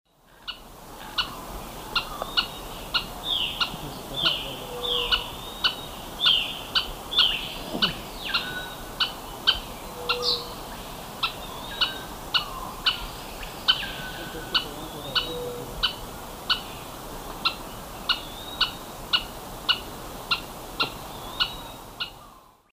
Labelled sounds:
Grey-capped Flycatcher (Myiozetetes granadensis)
- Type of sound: call
- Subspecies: obscurior
- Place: Orellana: 'Maxus' road km 37 (27 km SSE Pompeya), Ecuador
- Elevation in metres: 275